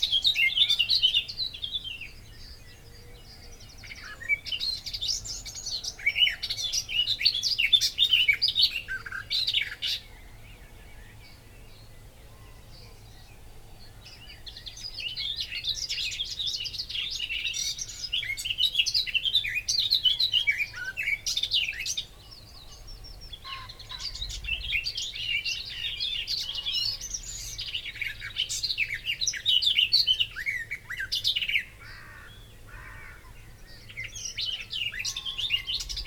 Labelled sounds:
Garden Warbler (Sylvia borin)
- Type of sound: song